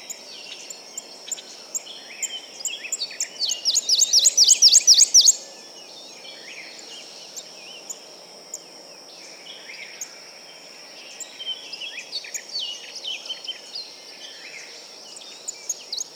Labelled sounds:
Prothonotary Warbler (Protonotaria citrea)
- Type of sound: song